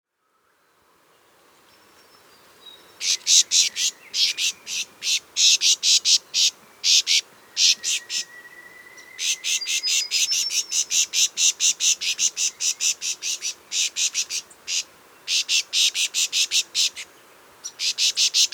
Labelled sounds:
Tasmanian Scrubwren (Sericornis humilis)
- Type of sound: call
- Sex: male
- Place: Latrobe, Latrobe Council, Tasmania, Australia
- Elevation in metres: 10
- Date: 2019-10-16 09:00